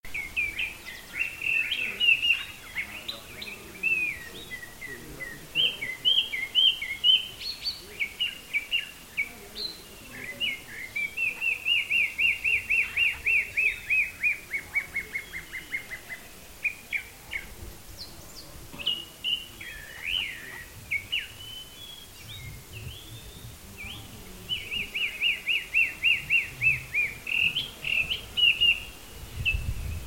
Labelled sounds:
Bearded Scrub Robin (Cercotrichas quadrivirgata)
- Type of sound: song
- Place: Road from Pafuri Picnic Area to Crook's Corner, Limpopo, South Africa
- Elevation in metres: 200
- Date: 2015-12-15 06:30
- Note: Bird singing in the early morning from a large tree near a river